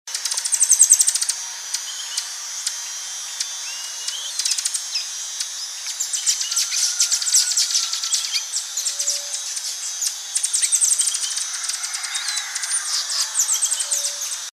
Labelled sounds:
Crimson Topaz (Topaza pella)
- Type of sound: call
- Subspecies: pella
- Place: Las Claritas, Bolivar, Venezuela
- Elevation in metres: 160
- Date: 2009-03-25